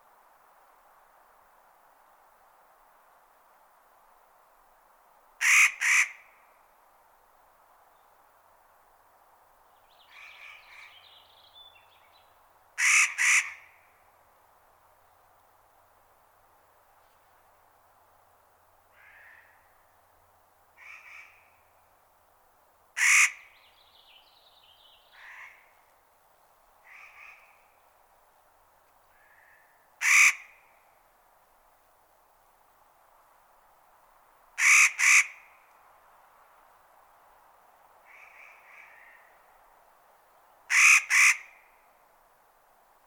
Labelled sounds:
Clark's Nutcracker (Nucifraga columbiana)
- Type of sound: call